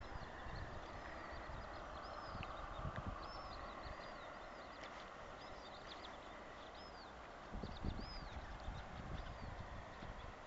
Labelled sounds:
Western Marsh Harrier (Circus aeruginosus)
- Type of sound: begging call, flight call
- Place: Novocheboksarsk, gorod Novocheboksarsk, Chuvashia, Russian Federation
- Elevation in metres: 60
- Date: 2013-08-09 09:30